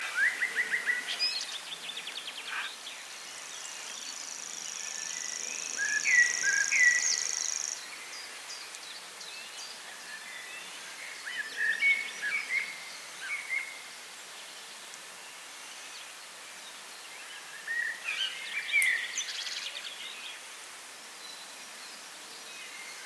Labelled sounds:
Common Blackbird (Turdus merula)
- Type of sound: song
- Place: Heidenheim (near Sontheim), Stuttgart, Baden-Wurttemberg, Germany
- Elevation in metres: 480
- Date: 2014-04-24 20:00
- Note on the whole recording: Mixed forest, What fascinated me was a steady repeating of parts of the song. The main part at 0:23,0:30,1:10,1:55,3:05,4:29,5:31,6:26,7:22,7:53,8:20,8:49 with a following variation. Second repeated part at: 0:00, 1:50,2:24,4:46,5:05,7:45,8:40. The whole thing sounded like a human song, but I can´t recognize it. ;-)